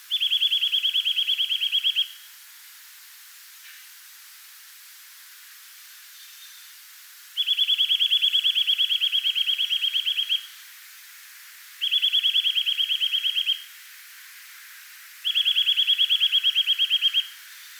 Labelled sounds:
Eurasian Nuthatch (Sitta europaea)
- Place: Irdning (near Altirdning), Liezen, Steiermark, Austria
- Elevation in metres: 700
- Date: 2023-03-17 08:30